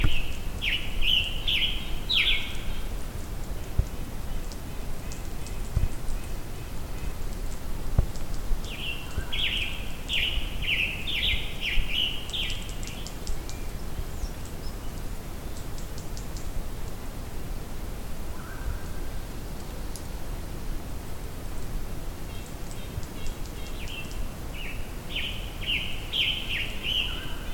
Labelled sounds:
Western Tanager (Piranga ludoviciana)
- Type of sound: song
- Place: Mill Creek, Tehema County, California, United States
- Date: 2010-06-23 08:45
- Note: ticking noise is a cricket